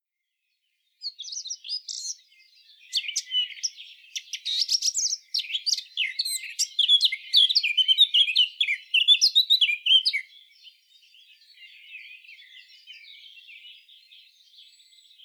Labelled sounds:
Eurasian Blackcap (Sylvia atricapilla)
- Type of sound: song
- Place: Châtenois, Bas-Rhin, Alsace, France
- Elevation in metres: 280
- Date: 2017-04-21 06:21